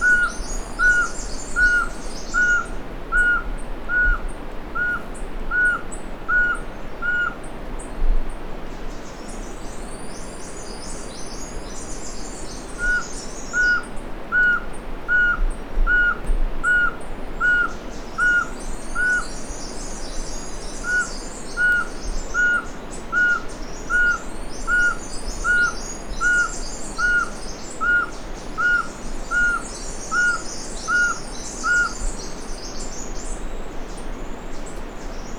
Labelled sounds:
Yungas Pygmy Owl (Glaucidium bolivianum)
- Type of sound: song